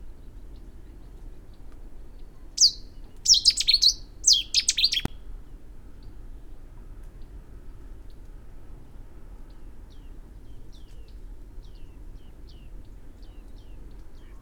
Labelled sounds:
Cetti's Warbler (Cettia cetti)
- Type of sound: song
- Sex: male
- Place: Suffolk Coastal District, Suffolk, England, United Kingdom
- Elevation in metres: 0
- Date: 2012-09-09 07:25
- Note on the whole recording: Cetti's warbler song ... not filtered ... parabolic ... two bursts of song